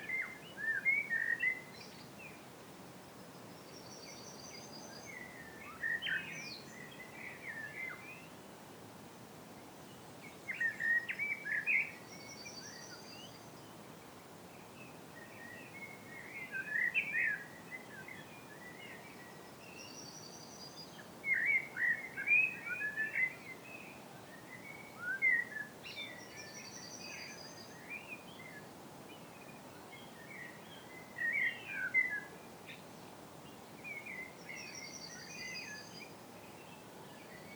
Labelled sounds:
Common Blackbird (Turdus merula)
- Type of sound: song